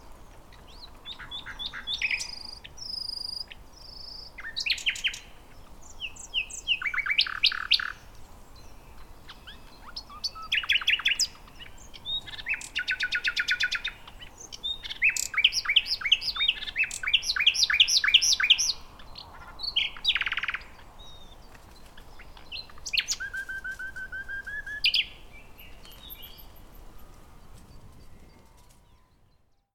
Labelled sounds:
Common Nightingale (Luscinia megarhynchos)
- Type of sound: song